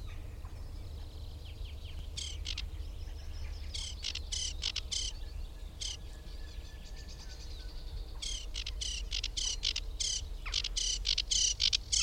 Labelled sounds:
Sedge Warbler (Acrocephalus schoenobaenus)
- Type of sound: song